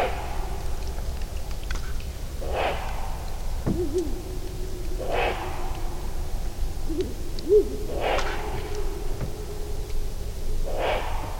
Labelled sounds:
Ural Owl (Strix uralensis)
- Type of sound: song